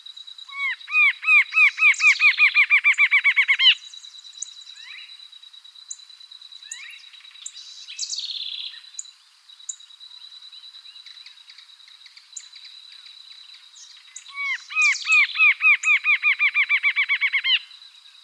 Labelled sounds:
Rufous-capped Antshrike (Thamnophilus ruficapillus)
- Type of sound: song
- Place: Samaipata, Santa Cruz, Bolivia
- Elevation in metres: 1700
- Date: 2015-05-03 08:00